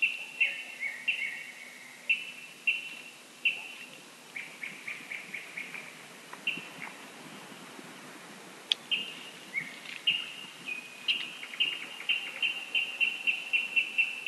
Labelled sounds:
Water Rail (Rallus aquaticus)
- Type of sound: song